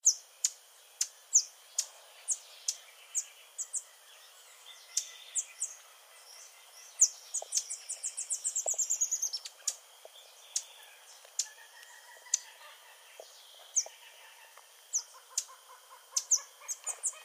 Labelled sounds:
Yellow-backed Tanager (Hemithraupis flavicollis)
- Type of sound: call
- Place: Reserva Ecológica de Guapi Açu (REGUA), RJ, Brazil
- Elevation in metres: 30
- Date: 2015-09-17 10:30